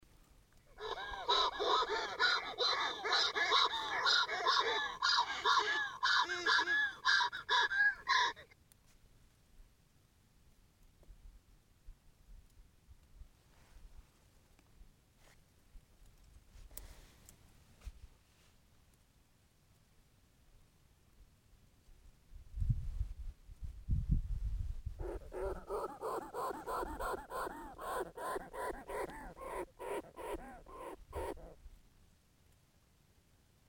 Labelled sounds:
Townsend's Shearwater (Puffinus auricularis)
- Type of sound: call
- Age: adult
- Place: Isla Socorro -- Volcán Everman, Mexico
- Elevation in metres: 950
- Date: 2022-03-26 15:00
- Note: Call in borrow